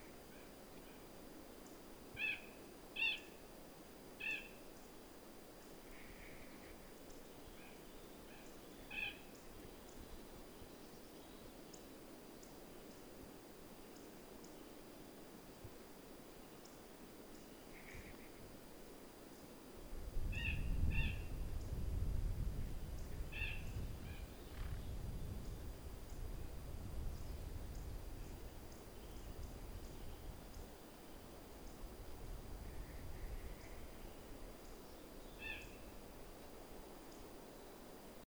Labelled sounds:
White-breasted Nuthatch (Sitta carolinensis)
- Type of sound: call